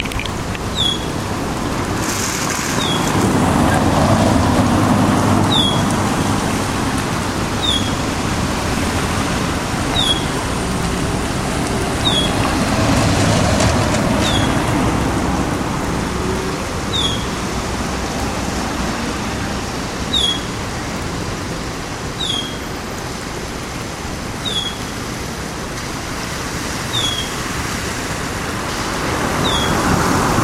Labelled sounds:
Micronesian Starling (Aplonis opaca)
- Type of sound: call
- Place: Kolonia, Pohnpei, Micronesia
- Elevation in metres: 40
- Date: 2010-11-25